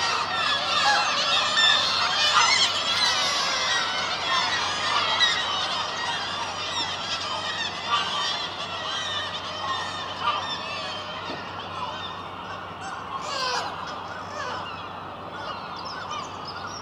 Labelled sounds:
Black-legged Kittiwake (Rissa tridactyla)